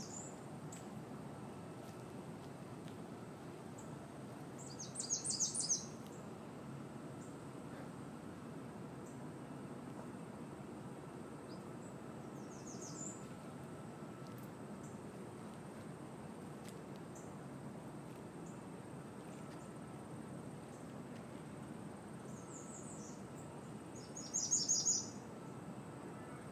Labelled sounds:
American Redstart (Setophaga ruticilla)
- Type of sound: song